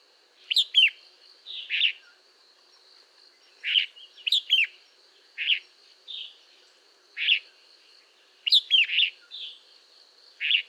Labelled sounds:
Red-whiskered Bulbul (Pycnonotus jocosus)
- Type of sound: call
- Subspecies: jocosus
- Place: Pak Sha O, Sai Kung District, New Territories, Hong Kong, China
- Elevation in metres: 70
- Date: 2018-11-24 10:00
- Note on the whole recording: Village edge woodland. Normalised, 8dB NR, 12dB HP 500Hz